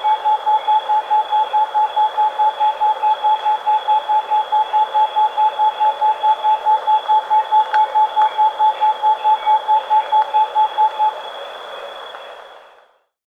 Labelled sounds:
Rufescent Screech Owl (Megascops ingens)
- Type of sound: song